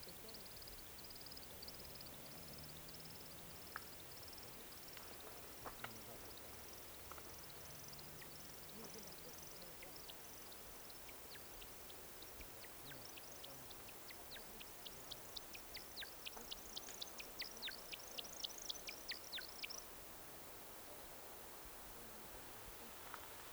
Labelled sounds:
American Woodcock (Scolopax minor)
- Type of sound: song